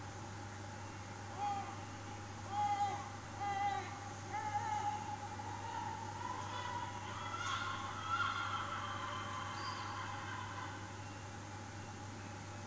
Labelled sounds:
Yellow-legged Gull (Larus michahellis)
- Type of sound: call
- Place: Barcelonès (near Barcelona), Barcelona, Catalunya, Spain
- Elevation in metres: 20
- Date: 2022-05-16 05:30
- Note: sm micro